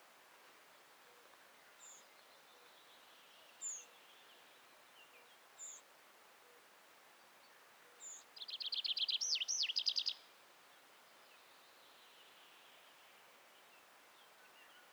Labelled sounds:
Tree Pipit (Anthus trivialis)
- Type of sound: song